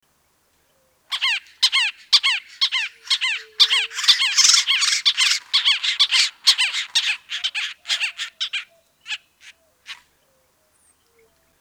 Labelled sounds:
Grey-breasted Woodpecker (Melanerpes hypopolius)
- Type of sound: call
- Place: KM 70 on highway SE of Oaxaca, Oaxaca, Mexico
- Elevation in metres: 1400
- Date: 2013-04-04 08:00
- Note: natural vocalization; 'wicka' calls from a pair of birds on a very large cactus in a rocky draw filled with thornscrub and cacti. While giving the calls the birds held their wings out and swayed back and forth